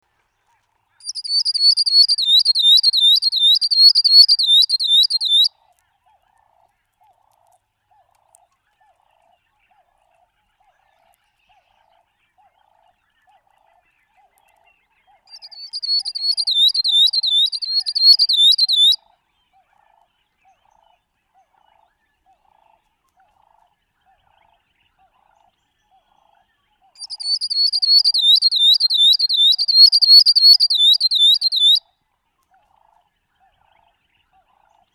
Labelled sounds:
Northern Grosbeak-Canary (Crithagra donaldsoni)
- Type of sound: song
- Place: Yabello - Mega Road, 26 km south of Yabello, Ethiopia
- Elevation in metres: 1500
- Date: 2015-01-07 07:00